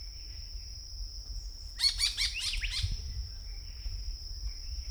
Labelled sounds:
Fiji Woodswallow (Artamus mentalis)
- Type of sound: call
- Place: Cakaudrove, Northern Division, Fiji
- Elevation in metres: 280
- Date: 2017-07-28 07:26